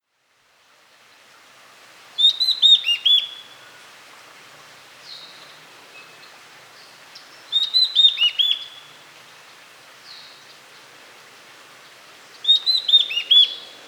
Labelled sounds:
Mountain Wren-Babbler (Gypsophila crassa)
- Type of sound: song
- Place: Pandanus Trail, Mount Kinabalu, Sabah, Borneo, Malaysia
- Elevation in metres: 1600
- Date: 2017-12-30 11:34
- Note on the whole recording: Playback unintentionally used for just a second or two (with immediate effect); 5-6 individuals present, highly territorial, definitely not shy